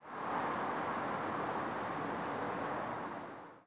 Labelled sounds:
Tree Pipit (Anthus trivialis)
- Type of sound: flight call, nocturnal flight call
- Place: Monument A Georges Brugmann (near Jette), Bruxelles, Belgium
- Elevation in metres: 40
- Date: 2019-09-14 00:40
- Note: NFC recording Editing: amplify +15db